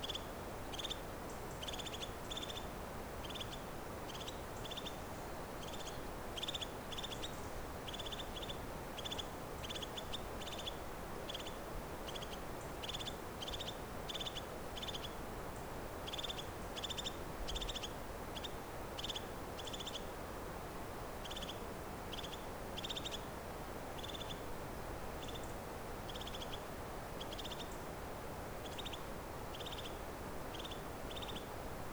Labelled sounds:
European Crested Tit (Lophophanes cristatus)
- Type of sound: alarm call